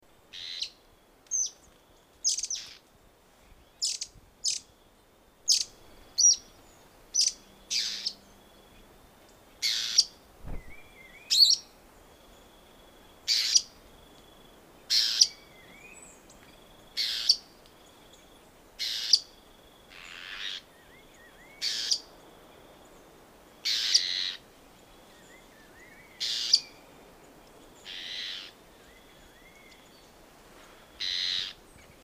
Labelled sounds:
Dusky-tailed Antbird (Drymophila malura)
- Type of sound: call
- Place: Serra de Geral, Brazil
- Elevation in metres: 2